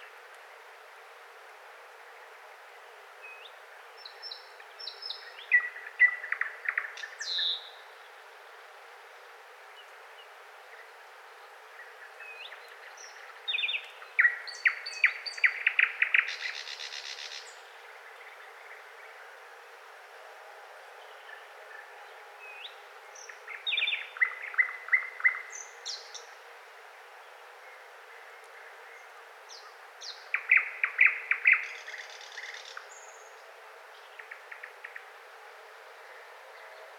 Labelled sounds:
Thrush Nightingale (Luscinia luscinia)
- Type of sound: song